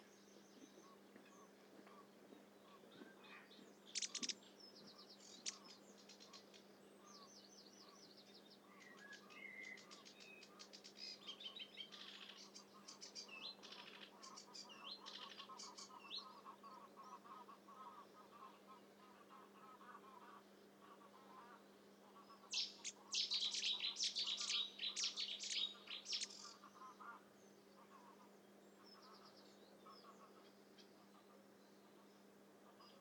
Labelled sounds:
Cetti's Warbler (Cettia cetti)
- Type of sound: call, song
- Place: Cahore Marsh, Ireland
- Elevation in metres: 0
- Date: 2022-05-06 20:00